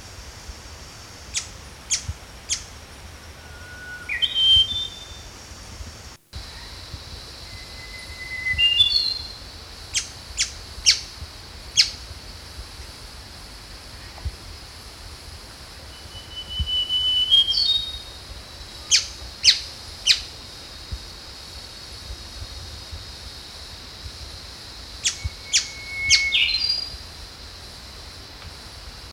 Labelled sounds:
Shade Bush Warbler (Horornis parens)
- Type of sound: song